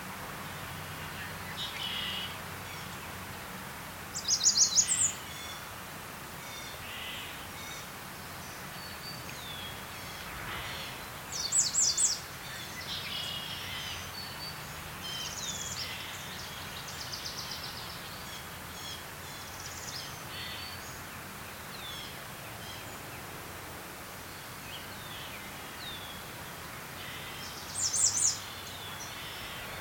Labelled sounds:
American Redstart (Setophaga ruticilla)
- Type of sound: song